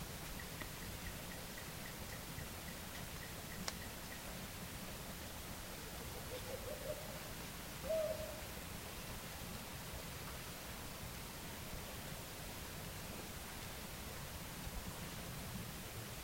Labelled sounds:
Rufous-banded Owl (Strix albitarsis)
- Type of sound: song
- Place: Soatá, Alto Onzaga, Santander, Colombia
- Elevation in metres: 2500
- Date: 2005-10-04 4:13